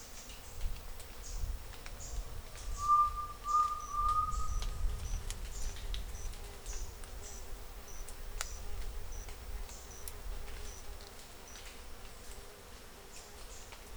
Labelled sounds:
Undulated Tinamou (Crypturellus undulatus)
- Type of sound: song